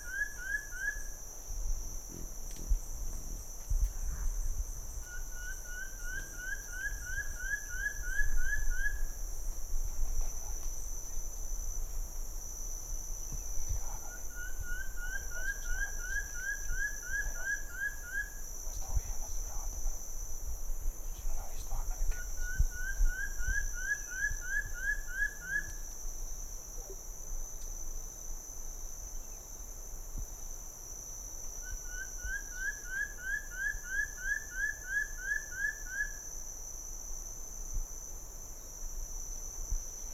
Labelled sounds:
Fulvous Antshrike (Frederickena fulva)
- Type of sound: song